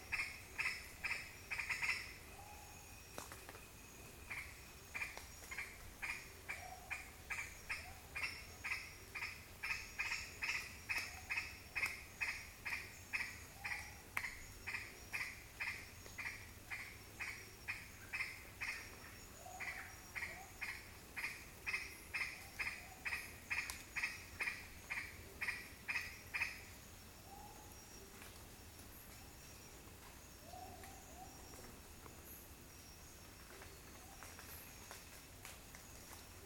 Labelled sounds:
Green Aracari (Pteroglossus viridis)
- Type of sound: call